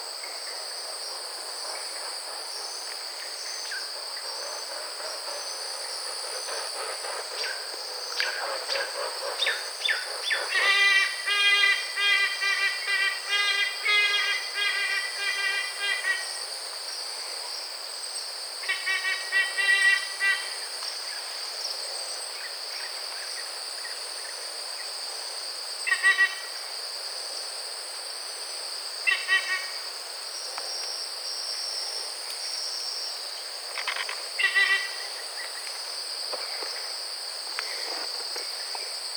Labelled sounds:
Yellow-casqued Hornbill (Ceratogymna elata)
- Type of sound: call